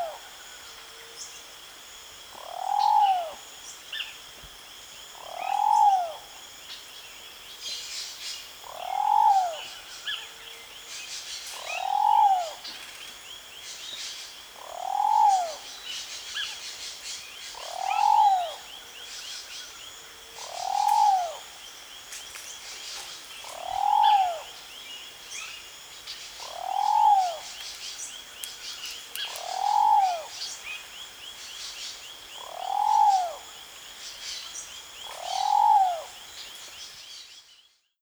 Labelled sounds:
Ruddy Pigeon (Patagioenas subvinacea)
- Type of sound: song